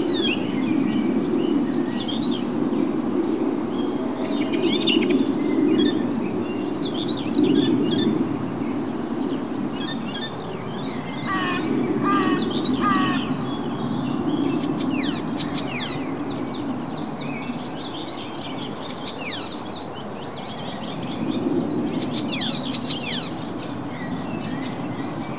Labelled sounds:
Icterine Warbler (Hippolais icterina)
- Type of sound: song